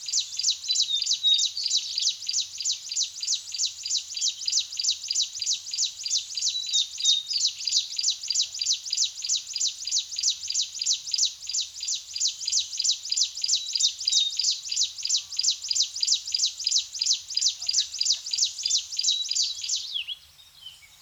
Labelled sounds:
Chinese Leaf Warbler (Phylloscopus yunnanensis)
- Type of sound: song